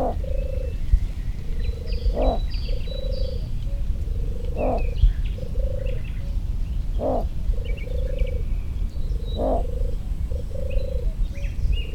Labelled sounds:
Little Bittern (Ixobrychus minutus)
- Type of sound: song